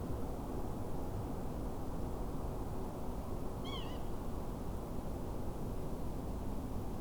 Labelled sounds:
Northern Lapwing (Vanellus vanellus)
- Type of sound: nocturnal flight call
- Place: Great Britain (near Huddersfield), West Yorkshire, England, United Kingdom
- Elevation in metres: 150
- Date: 2021-10-31 04:33